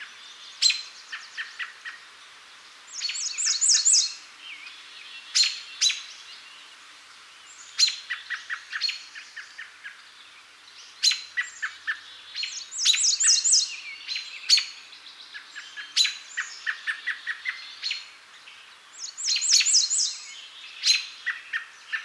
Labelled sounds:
American Robin (Turdus migratorius)